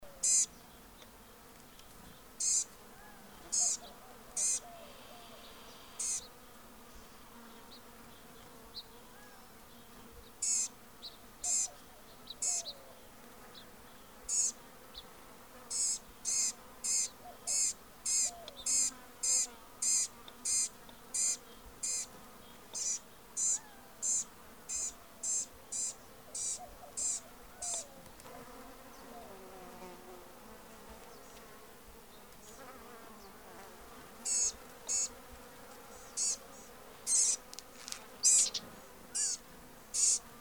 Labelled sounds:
Black-tailed Gnatcatcher (Polioptila melanura)
- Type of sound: begging
- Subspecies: lucida
- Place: Canon Guadalupe, Sierra Juarez, Baja California, Mexico
- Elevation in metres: 300
- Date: 2008-05-09
- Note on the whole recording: family group of four, mostly or all juveniles begging (fledged); first of two cuts of this group